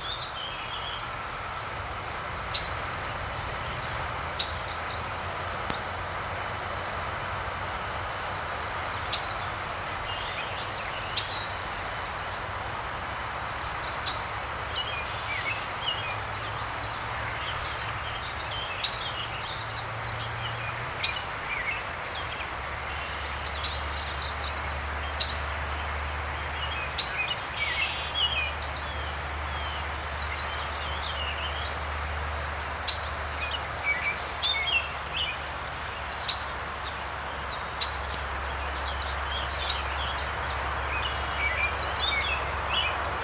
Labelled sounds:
Red-winged Blackbird (Agelaius phoeniceus)